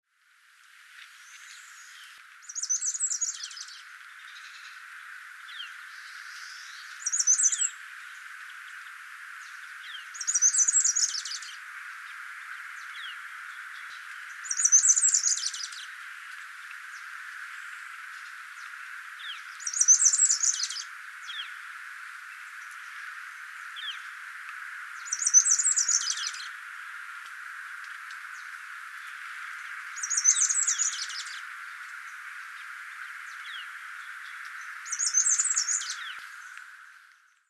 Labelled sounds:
Cinnamon-bellied Flowerpiercer (Diglossa baritula)
- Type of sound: song
- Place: Rio Frio deJuarez, Mexico
- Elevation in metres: 3100
- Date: 2016-03-02 16:40